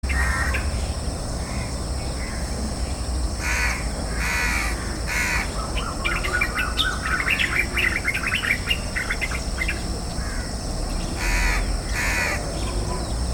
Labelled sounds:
White-browed Bulbul (Pycnonotus luteolus)
- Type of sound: call
- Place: Bardez (near Calangute), North Goa, Goa, India
- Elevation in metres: 10
- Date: 2014-11-16 08:30